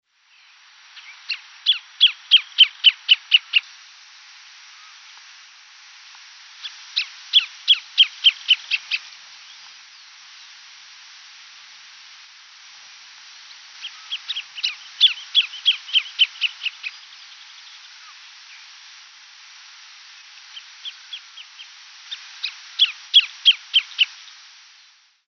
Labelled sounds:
Greater Thornbird (Phacellodomus ruber)
- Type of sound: song
- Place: Estancia San Juan Poriahu, Corrientes, Argentina
- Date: 1998-04-09